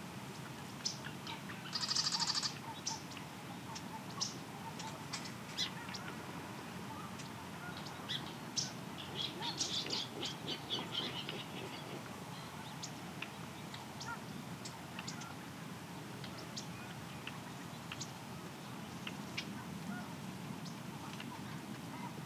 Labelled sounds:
Virginia Rail (Rallus limicola)
- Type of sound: call